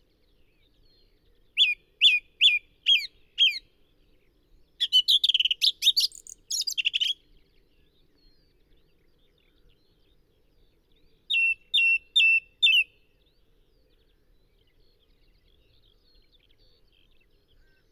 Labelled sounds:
Song Thrush (Turdus philomelos)
- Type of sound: song